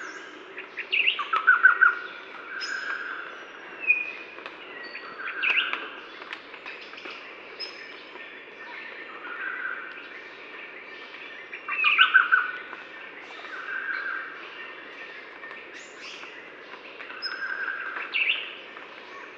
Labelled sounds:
Orange-breasted Trogon (Harpactes oreskios)
- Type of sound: song